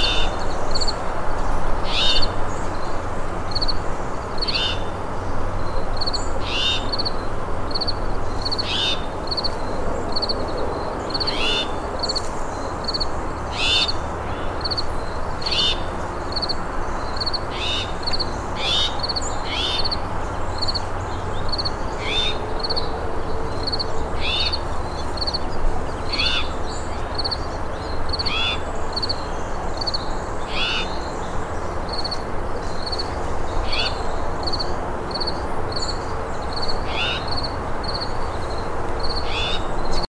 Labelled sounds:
Spotted Towhee (Pipilo maculatus)
- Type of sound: adult male Recorded on a Marantz PMD661 recorder using a Sennheiser ME66 microphone. playback-used:no